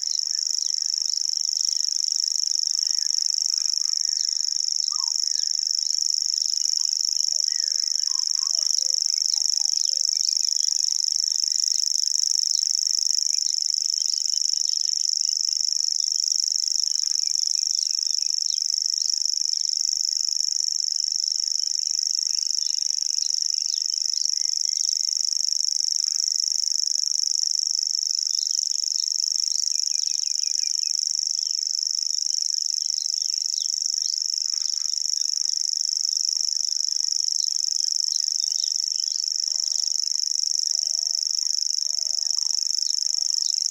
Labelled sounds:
Common Grasshopper Warbler (Locustella naevia)
- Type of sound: song